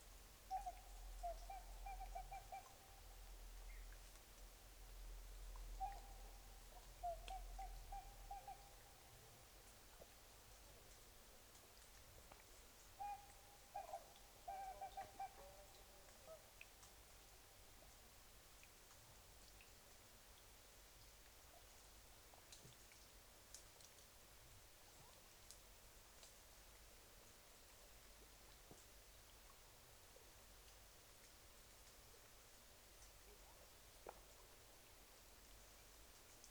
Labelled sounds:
Whooper Swan (Cygnus cygnus)
- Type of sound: call